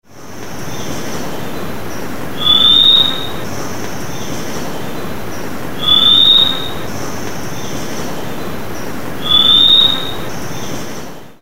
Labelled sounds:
Tawny-crowned Greenlet (Tunchiornis ochraceiceps)
- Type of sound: call, song
- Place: Monte Verde Cloud Forest Reserve, Costa Rica
- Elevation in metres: 1700
- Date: 2016-07-03 08:30